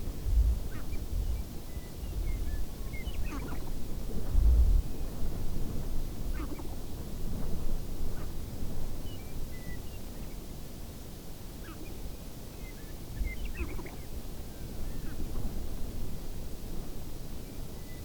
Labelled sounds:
Sharp-tailed Grouse (Tympanuchus phasianellus)